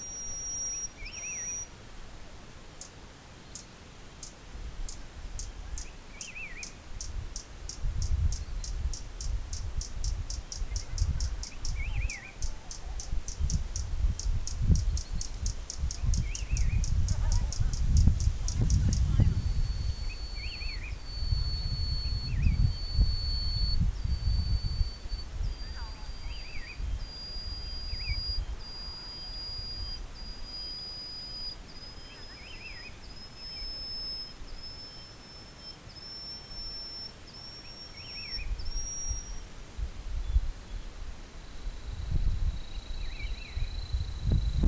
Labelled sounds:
Yellow-bellied Bush Warbler (Horornis acanthizoides)